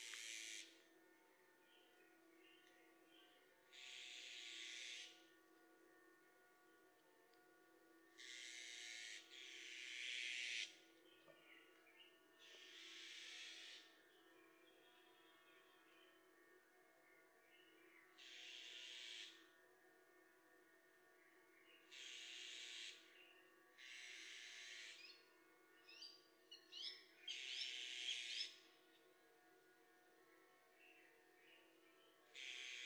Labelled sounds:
Azure-winged Magpie (Cyanopica cyanus)